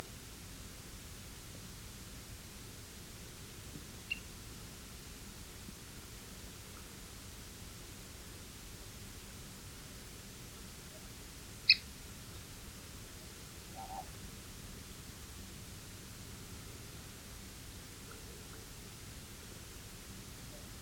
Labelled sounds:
Kentish Plover (Charadrius alexandrinus)
- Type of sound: call, nocturnal flight call
- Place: Hyères, Var, Provence-Alpes-Côte d'Azur, France
- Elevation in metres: 0
- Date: 2020-04-09 22:00